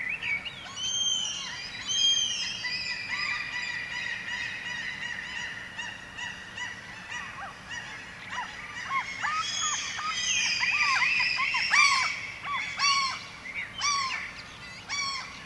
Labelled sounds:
Common Gull (Larus canus)